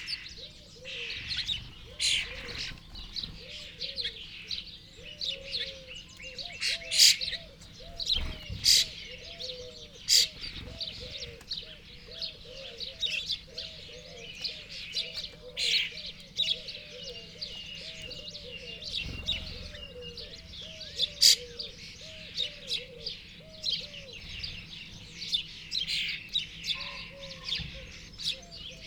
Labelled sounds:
Common Starling (Sturnus vulgaris)